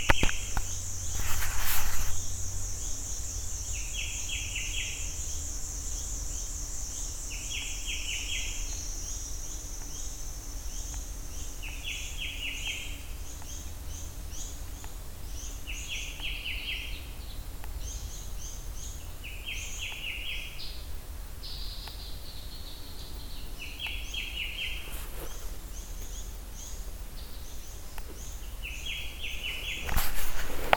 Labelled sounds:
Blyth's Shrike-babbler (Pteruthius aeralatus)
- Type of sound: call
- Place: Mt Kinabalu Nr Park HQ Sabah, Malaysia
- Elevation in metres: 1600
- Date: 2019-04-03 07:00